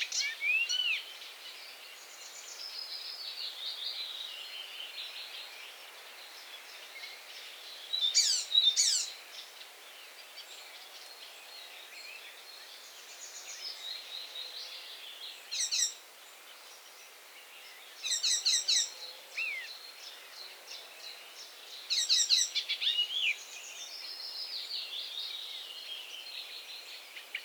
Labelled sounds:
Icterine Warbler (Hippolais icterina)
- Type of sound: song